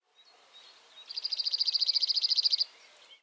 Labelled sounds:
Cirl Bunting (Emberiza cirlus)
- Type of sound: song
- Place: Karlsruhe (near Weingarten (Baden)), Karlsruhe, Baden-Württemberg, Germany
- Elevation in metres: 190
- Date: 2020-05-03 10:00